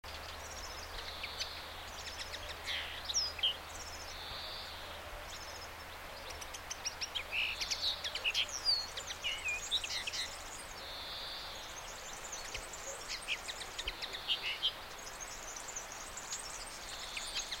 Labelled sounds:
Common Linnet (Linaria cannabina)
- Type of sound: song
- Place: Castelo Rodrigo, Figueira de Castelo Rodrigo, Guarda, Portugal
- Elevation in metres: 600
- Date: 2019-03-23 07:30